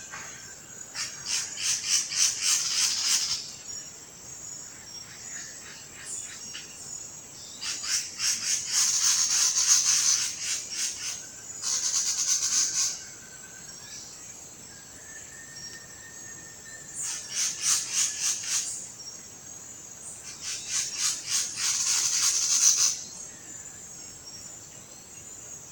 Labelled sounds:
Red-throated Ant Tanager (Habia fuscicauda)
- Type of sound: call